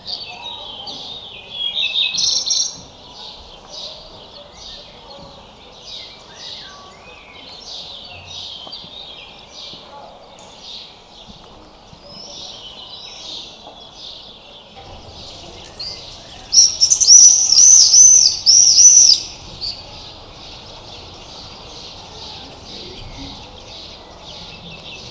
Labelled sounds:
Common Swift (Apus apus)
- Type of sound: flight call